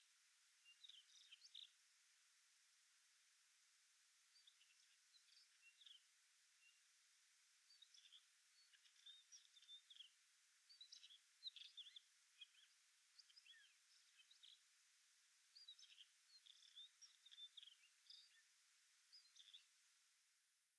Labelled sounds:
Northern Wheatear (Oenanthe oenanthe)